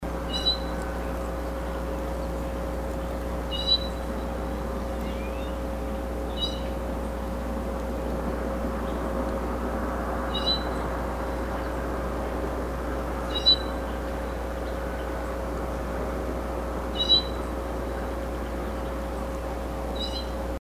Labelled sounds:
Brown-backed Solitaire (Myadestes occidentalis)
- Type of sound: call
- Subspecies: oberholseri
- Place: Fuentes Georginas, Quetzaltenango, Guatemala
- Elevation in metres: 2300
- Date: 2013-03-05 14:00
- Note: Unseen bird just down slope from us. Buzzing from power lines filtered for noise reduction